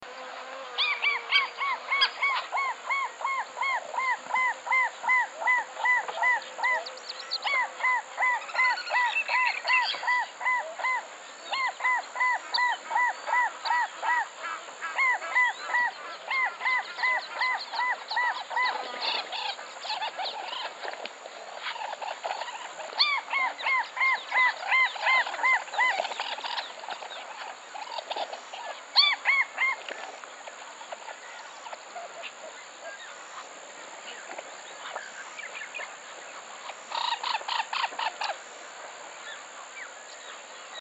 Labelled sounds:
African Jacana (Actophilornis africanus)
- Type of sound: call
- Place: Lake Manyara National Park, road loop to lake, Babati, Arusha, Tanzania
- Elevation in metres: 950
- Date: 2017-10-31 07:43